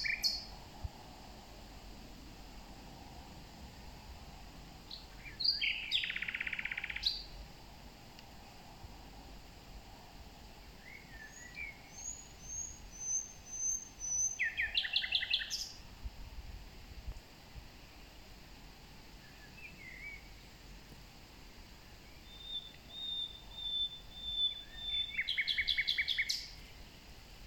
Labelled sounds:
Common Nightingale (Luscinia megarhynchos)
- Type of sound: song